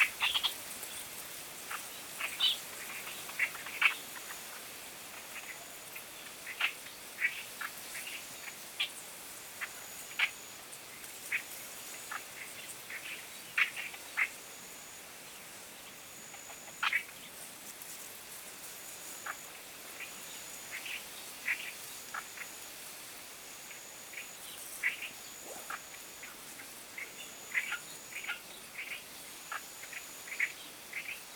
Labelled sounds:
Clamorous Reed Warbler (Acrocephalus stentoreus)
- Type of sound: song